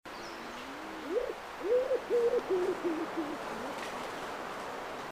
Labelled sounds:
Island Imperial Pigeon (Ducula pistrinaria)
- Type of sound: song
- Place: Restorf Island, Kimbe Bay, New Britain, Papua New Guinea
- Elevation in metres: 15
- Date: 2009-07-12 10:00